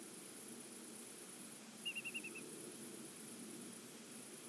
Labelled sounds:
Eurasian Whimbrel (Numenius phaeopus)
- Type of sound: nocturnal flight call
- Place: Jauche, Brabant Wallon, Wallonie, Belgium
- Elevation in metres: 100
- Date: 2023-08-17 02:37